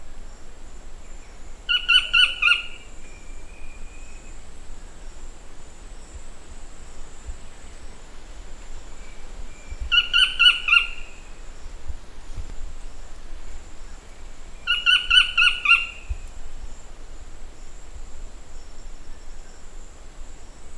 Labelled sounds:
Buff-throated Foliage-gleaner (Automolus ochrolaemus)
- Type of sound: song
- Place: Vitória do Xingu, Pará, Brazil
- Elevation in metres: 90
- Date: 2021-11-02 08:00